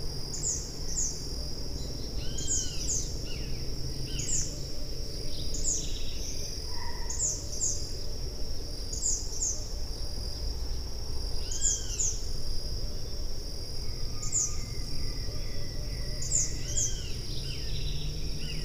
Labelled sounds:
Chestnut-vented Conebill (Conirostrum speciosum)
- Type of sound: call